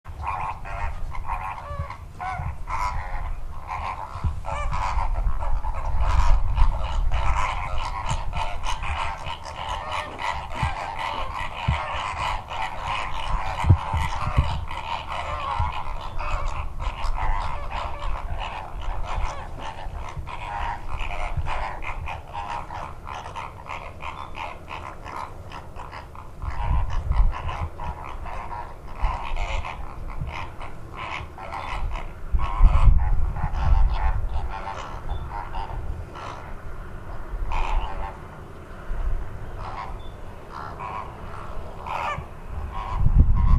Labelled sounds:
Greater Flamingo (Phoenicopterus roseus)
- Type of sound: call
- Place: dehesa de abajo, puebla del río, sevilla, andalucía, Spain
- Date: 2014-06-25